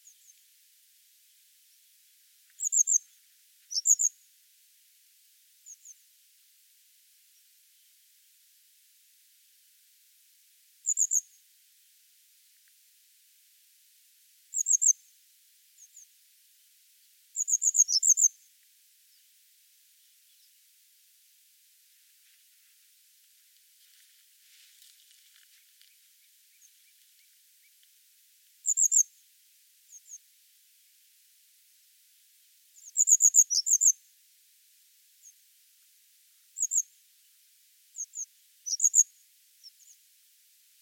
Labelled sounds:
Eastern Yellow Wagtail (Motacilla tschutschensis)